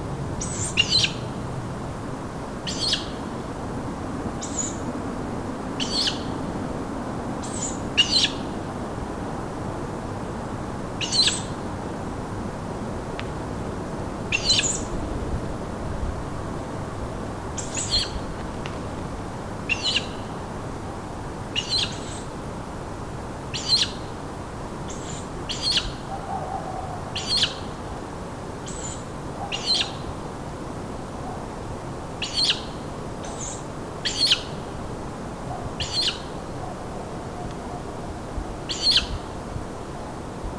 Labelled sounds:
Tawny Owl (Strix aluco)
- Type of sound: begging call